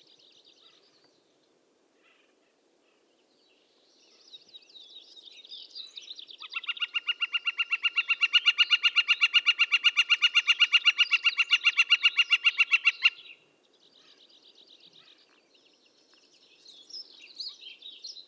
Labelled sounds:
Northern Flicker (Colaptes auratus)